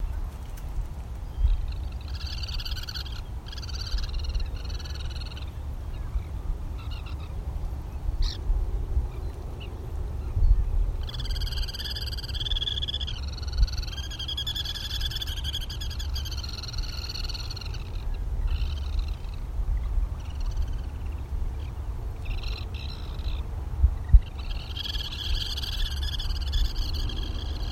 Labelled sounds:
Black Turnstone (Arenaria melanocephala)
- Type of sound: call
- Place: Whidbey Island (near Oak Harbor), Island County, Washington, United States
- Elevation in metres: 10
- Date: 2020-11-29 09:44